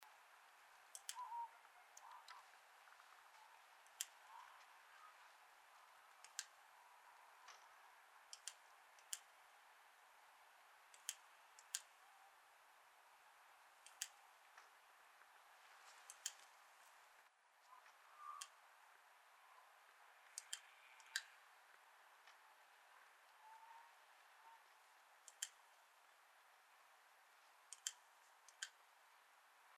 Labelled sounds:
Northern Raven (Corvus corax)
- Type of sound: call
- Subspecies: clarionensis
- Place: Isla San Benito Oeste, Baja California, Mexico
- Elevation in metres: 10
- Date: 2019-02-09 12:54
- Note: very quiet clicks given by a perched bird, bowing forward and opening its bill; same bird as prior recording